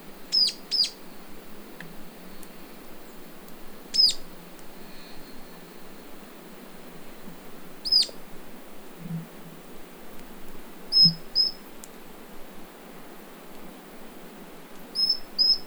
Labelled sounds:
Rufous-tailed Antbird (Drymophila genei)
- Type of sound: call